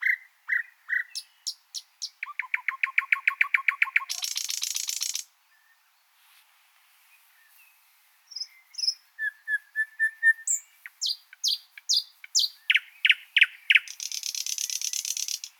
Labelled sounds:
Thrush Nightingale (Luscinia luscinia)
- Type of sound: song